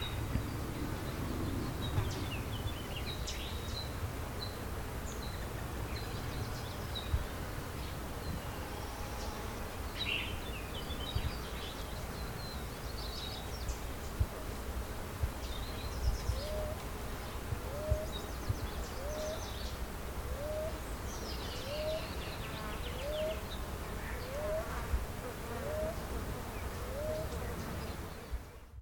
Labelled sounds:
Common Ground Dove (Columbina passerina)
- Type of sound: song